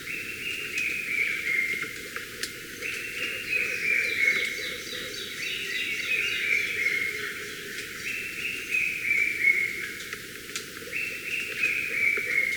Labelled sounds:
Barred Long-tailed Cuckoo (Cercococcyx montanus)
- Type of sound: song